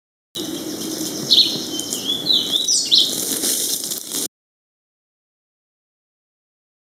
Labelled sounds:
Golden-crowned Warbler (Basileuterus culicivorus)
- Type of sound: song
- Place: Monterrey, Monterrey, Nuevo León, Mexico
- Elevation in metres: 700
- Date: 2017-04-30 10:30
- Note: Not the Vireo flavoviridis